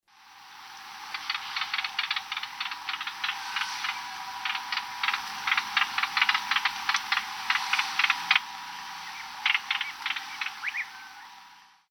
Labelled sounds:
Plain-tailed Wren (Pheugopedius euophrys)
- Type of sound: alarm call
- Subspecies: euophrys
- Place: Pichincha: Pasochoa, Ecuador
- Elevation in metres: 2800